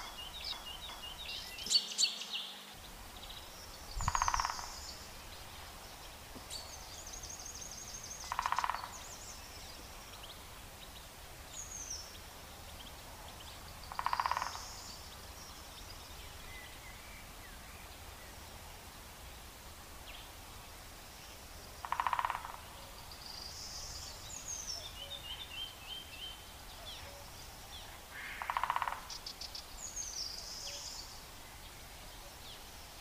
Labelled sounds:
Great Spotted Woodpecker (Dendrocopos major)
- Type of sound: drumming